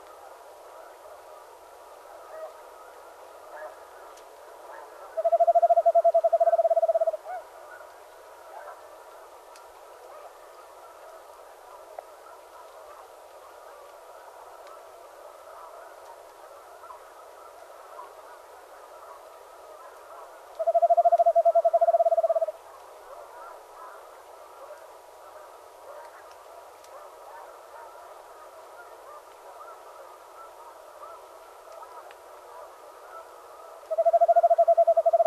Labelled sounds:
Eastern Screech Owl (Megascops asio)
- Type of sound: song